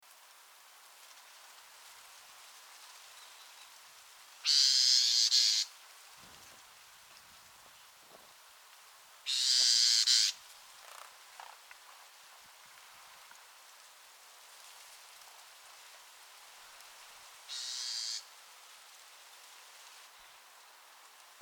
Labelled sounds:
Bewick's Wren (Thryomanes bewickii)
- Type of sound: call
- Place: Scorpion Canyon, Santa Cruz Island, CA, United States
- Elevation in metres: 50
- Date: 2015-05-04 10:50
- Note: collecting nesting material. Same as XC408452